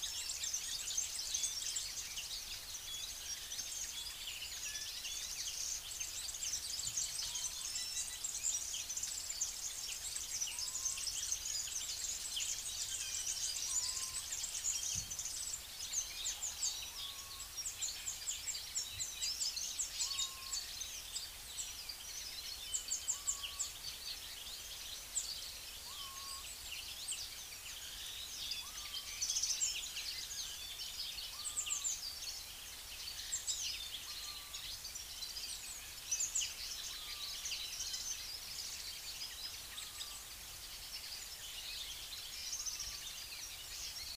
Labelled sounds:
European Serin (Serinus serinus)